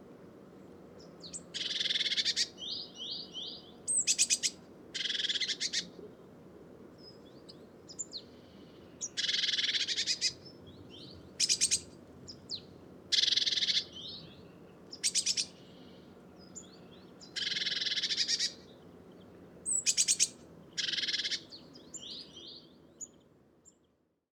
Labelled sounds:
Great Tit (Parus major)